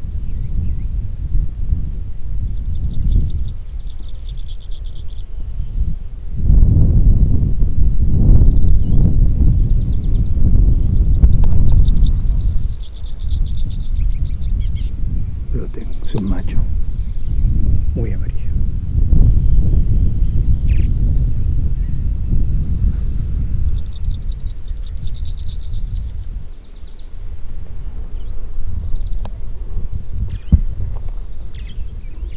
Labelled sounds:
Greater Yellow Finch (Sicalis auriventris)
- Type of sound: song